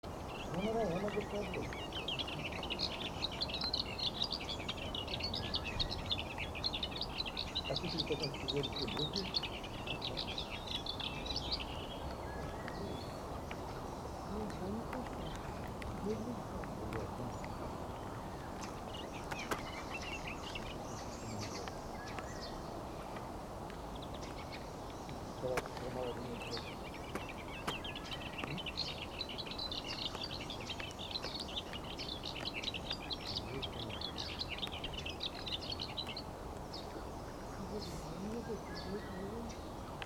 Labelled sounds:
Booted Warbler (Iduna caligata)
- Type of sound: song
- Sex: male
- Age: adult
- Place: Al'geshevo, Cheboksarskiy Rayon, Chuvashia, Russian Federation
- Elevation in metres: 150
- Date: 2020-05-28 08:30